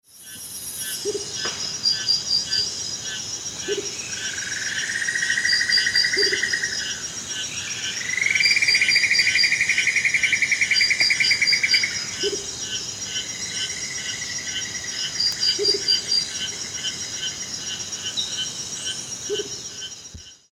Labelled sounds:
Cinnamon-throated Woodcreeper (Dendrexetastes rufigula)
- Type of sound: song
- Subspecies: devillei
- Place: Pastaza: chacra 7 km N Canelos, Ecuador
- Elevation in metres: 700
- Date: 1996-09-18 05:50